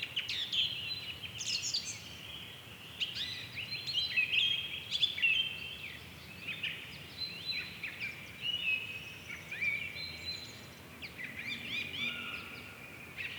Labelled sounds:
Song Thrush (Turdus philomelos)
- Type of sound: song